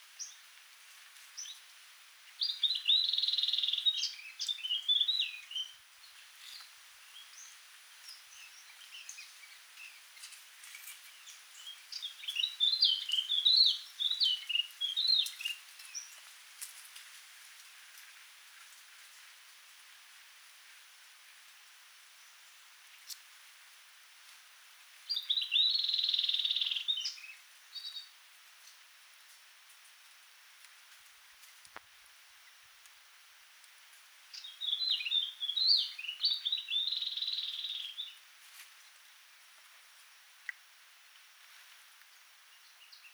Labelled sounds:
White-browed Crombec (Sylvietta leucophrys)
- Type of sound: song